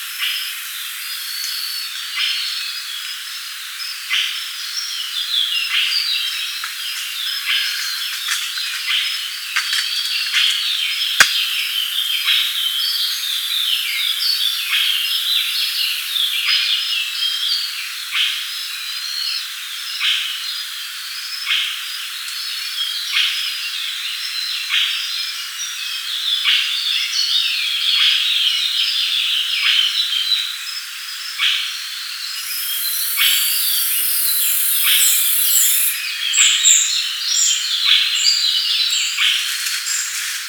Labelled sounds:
African Goshawk (Accipiter tachiro)
- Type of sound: call
- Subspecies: pembaensis
- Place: Pemba North, Ngezi Forest edge, Tanzania
- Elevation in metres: 35
- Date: 2021-01-14 06:04